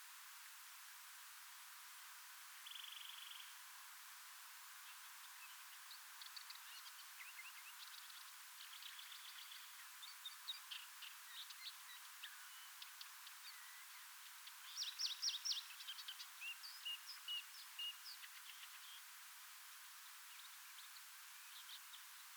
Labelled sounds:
Dusky Warbler (Phylloscopus fuscatus)
- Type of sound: song